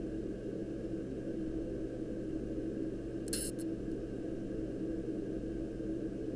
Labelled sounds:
More-modest Plump Bush-cricket (Isophya modestior)
- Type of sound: calling song
- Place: Novi Sad - Frushka Gora hills, Serbia
- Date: 2007-06-18 00:00